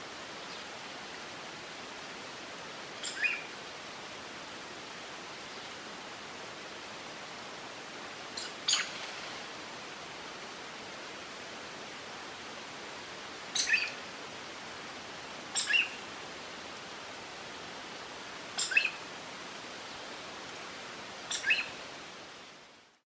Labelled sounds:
Groove-billed Ani (Crotophaga sulcirostris)
- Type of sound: call